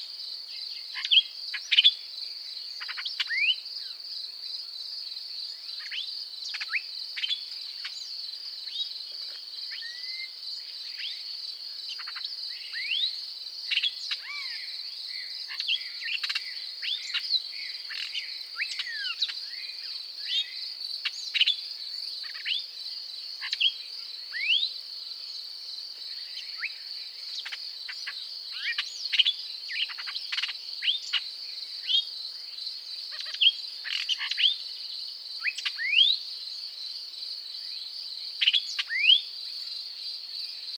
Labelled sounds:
Hooded Oriole (Icterus cucullatus)
- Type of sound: dawn song